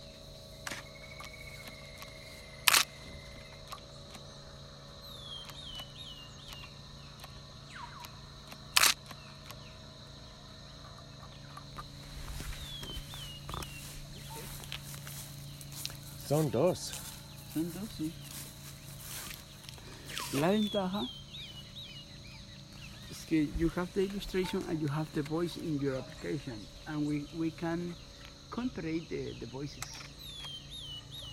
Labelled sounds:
Chestnut-crowned Becard (Pachyramphus castaneus)
- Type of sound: song